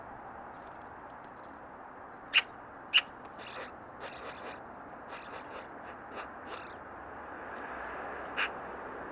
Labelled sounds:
Eurasian Magpie (Pica pica)
- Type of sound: aberrant
- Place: Karlstad, Karlstad, Värmlands län, Sweden
- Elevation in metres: 60
- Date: 2020-10-17 06:00
- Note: Strange noise